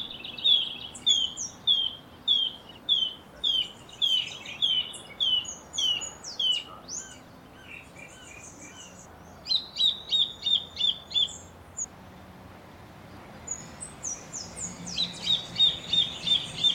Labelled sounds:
Orange-eyed Thornbird (Phacellodomus erythrophthalmus)
- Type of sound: song